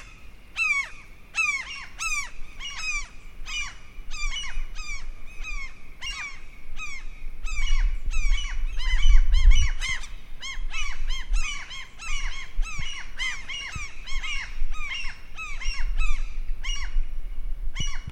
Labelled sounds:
Common Gull (Larus canus)
- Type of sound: call